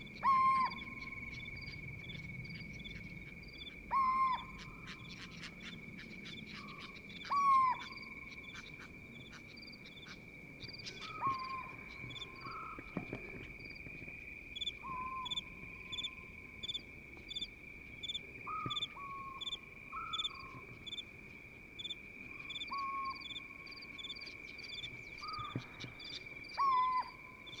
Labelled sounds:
Arabian Scops Owl (Otus pamelae)
- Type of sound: song